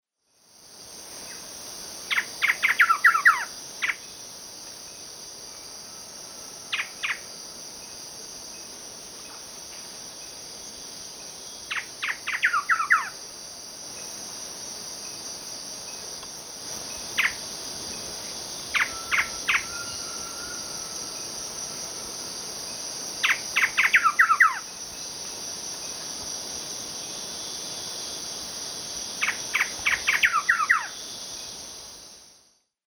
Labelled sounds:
Coraya Wren (Pheugopedius coraya)
- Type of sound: song
- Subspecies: griseipectus
- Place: Pastaza: Kapawi area, left bank Río Pastaza, Ecuador
- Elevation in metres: 250